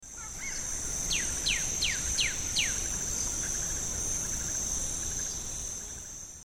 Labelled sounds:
Red-eyed Puffback (Dryoscopus senegalensis)
- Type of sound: call
- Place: Forêt d'Ebogo, Nyong-et-So, Cameroon
- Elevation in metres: 650
- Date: 2012-12-16 10:00
- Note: Syn. Black-shouldered Puffback